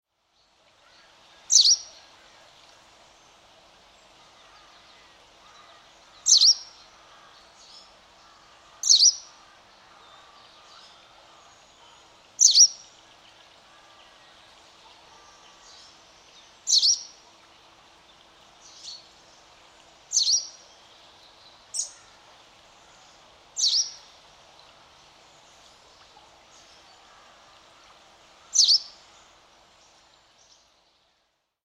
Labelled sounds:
White Wagtail (Motacilla alba)
- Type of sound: territorial call
- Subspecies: alba
- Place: Sisalde, Ames, A Coruña, Galicia, Spain
- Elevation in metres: 30
- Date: 2022-11-01 11:30
- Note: On the river bank